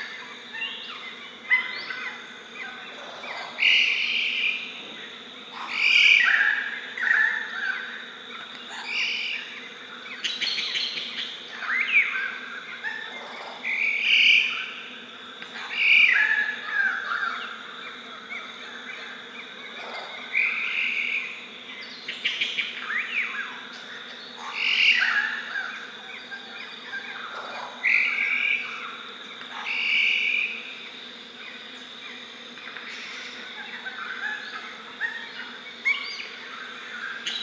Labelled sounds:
Superb Lyrebird (Menura novaehollandiae)
- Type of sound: song